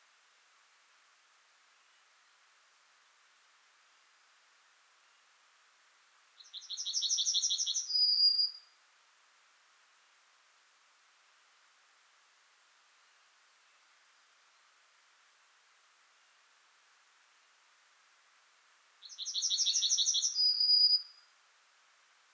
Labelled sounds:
Yellowhammer (Emberiza citrinella)
- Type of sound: song